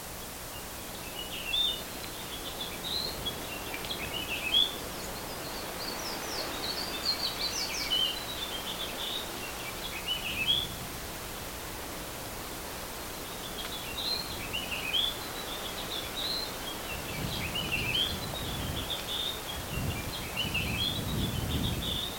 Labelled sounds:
Russet-crowned Warbler (Myiothlypis coronata)
- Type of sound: song